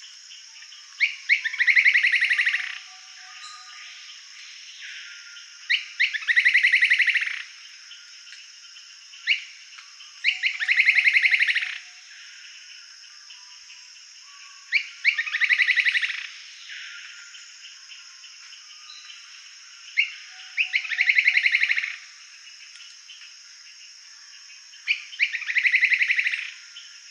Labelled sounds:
Brown-rumped Foliage-gleaner (Automolus melanopezus)